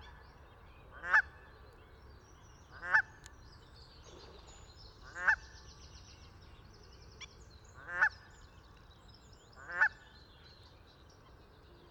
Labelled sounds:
Canada Goose (Branta canadensis)
- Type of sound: call